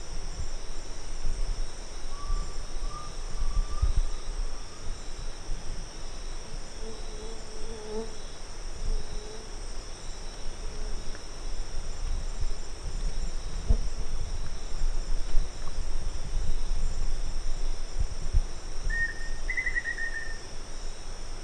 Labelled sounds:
Black-faced Antthrush (Formicarius analis)
- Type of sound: song